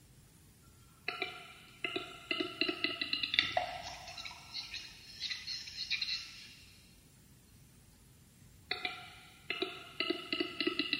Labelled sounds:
Western Capercaillie (Tetrao urogallus)
- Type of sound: song